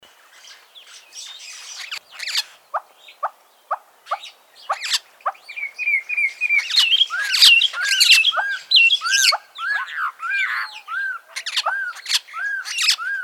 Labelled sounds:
Rüppell's Starling (Lamprotornis purpuroptera)
- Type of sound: song
- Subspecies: purpuroptera
- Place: Sandia Lodge nr Lake Baringo, Kenya
- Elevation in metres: 1000
- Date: 2018-11-19 15:01